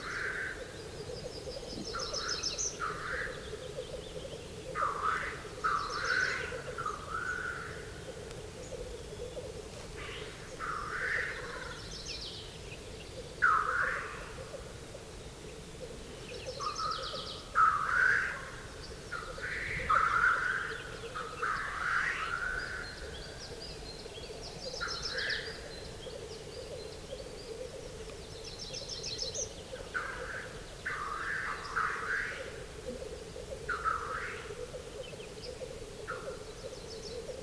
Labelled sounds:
Black Grouse (Lyrurus tetrix)
- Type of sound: song